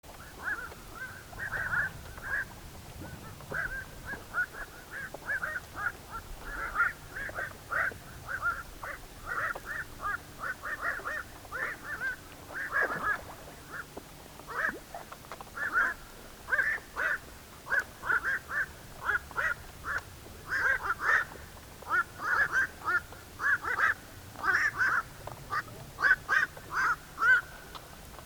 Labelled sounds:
Black-crowned Night Heron (Nycticorax nycticorax)
- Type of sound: nocturnal flight call
- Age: adult
- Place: Tonya Avangardnaya, Kamyzyaksky District, Astrakhan Oblast, Russian Federation
- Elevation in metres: -30
- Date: 2023-09-08 19:30